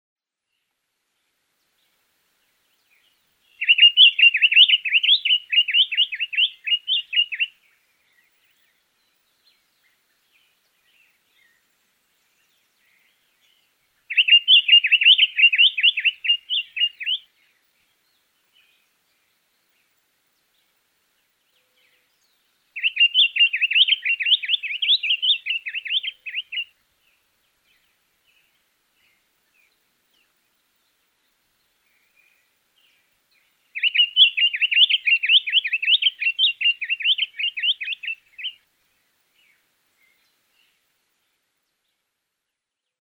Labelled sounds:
Diademed Tanager (Stephanophorus diadematus)
- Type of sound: song
- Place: Estancia El Potrero (alrededores Puerto Unzue), Gualeguaychu, Entre Rios, Argentina